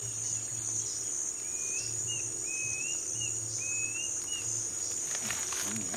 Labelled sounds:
Klaas's Cuckoo (Chrysococcyx klaas)
- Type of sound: song
- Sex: male
- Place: Track E of Gyankobo, Twifo, Central., Ghana
- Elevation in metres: 140
- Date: 2017-11-25 07:51